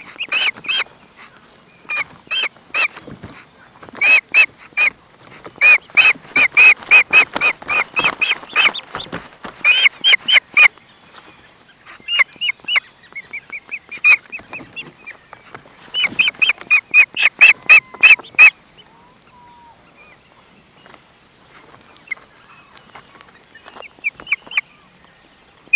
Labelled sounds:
Western Osprey (Pandion haliaetus)
- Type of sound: call